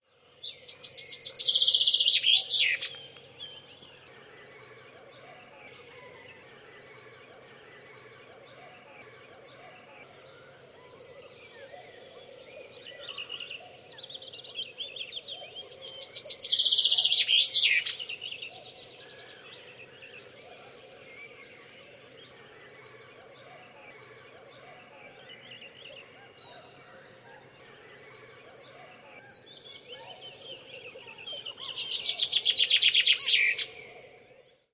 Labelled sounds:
Common Chaffinch (Fringilla coelebs)
- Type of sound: song
- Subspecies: coelebs
- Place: Keskisenlampi, Joutsa, Central Finland, Finland
- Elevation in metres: 100
- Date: 2008-05-24 07:00